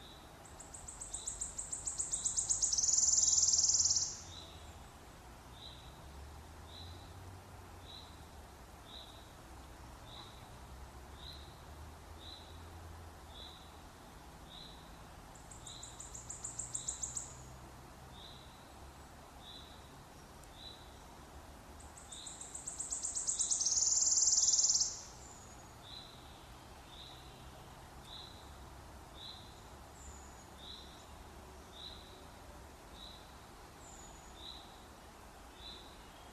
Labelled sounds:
Wood Warbler (Phylloscopus sibilatrix)